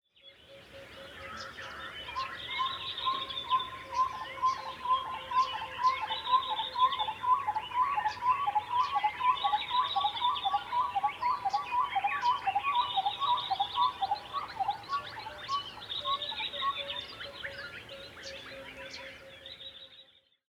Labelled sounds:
Black-collared Barbet (Lybius torquatus)
- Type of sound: song
- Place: Makhado Local Municipality (near Louis Trichardt), Vhembe District Municipality, Limpopo, South Africa
- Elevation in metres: 1100
- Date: 2023-09-03 07:00